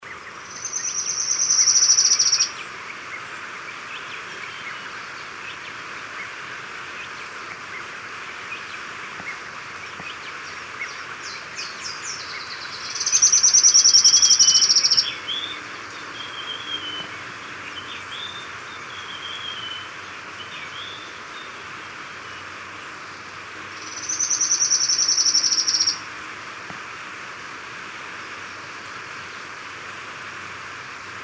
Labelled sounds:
White-browed Spinetail (Hellmayrea gularis)
- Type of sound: song
- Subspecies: gularis
- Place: Pichincha: Pasochoa, Ecuador
- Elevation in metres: 2900
- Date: 1993-03-28 06:30